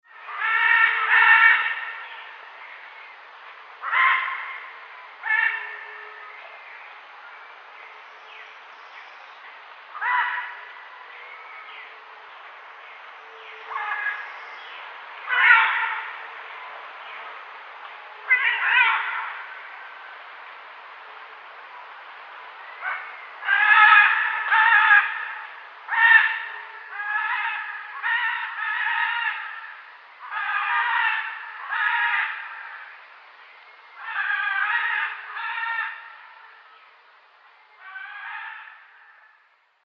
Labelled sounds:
Military Macaw (Ara militaris)
- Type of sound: call
- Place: Reserva Los Besotes, Valledupar, Cesar, Colombia
- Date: 2001-05-22